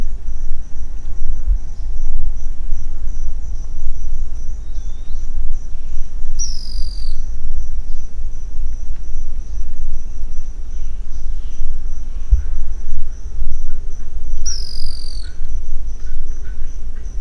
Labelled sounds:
Plain Inezia (Inezia inornata)
- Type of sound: ? song
- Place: Bolivia
- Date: 2005-10-01